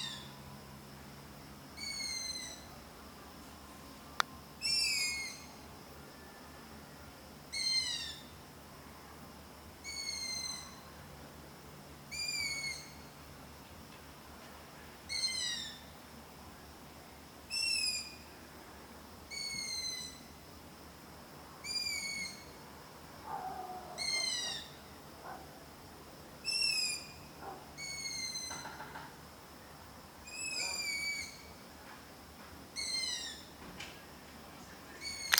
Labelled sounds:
Long-eared Owl (Asio otus)
- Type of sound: begging call